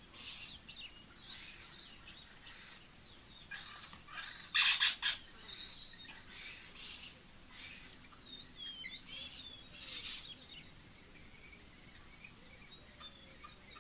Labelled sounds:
Lesser Kestrel (Falco naumanni)